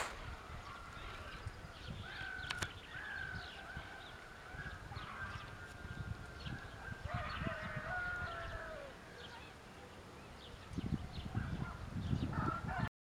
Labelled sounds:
Black-headed Gull (Chroicocephalus ridibundus)